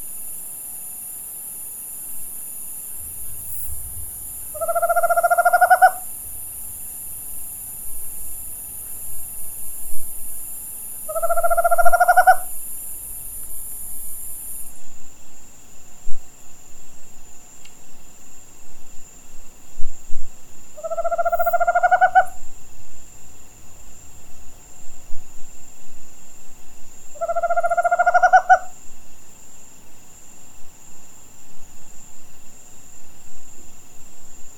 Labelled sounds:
Tropical Screech Owl (Megascops choliba)
- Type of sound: song